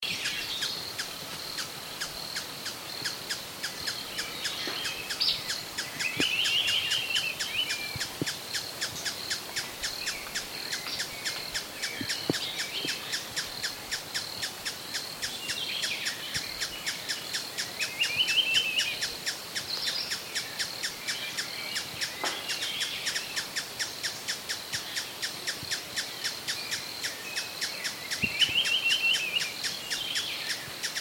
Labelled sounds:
Rufous-tailed Hummingbird (Amazilia tzacatl)
- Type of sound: call
- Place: Wilson Botanical Garden, Las Cruces, Puntaneras, Costa Rica
- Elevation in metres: 1200
- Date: 2014-03-26 07:00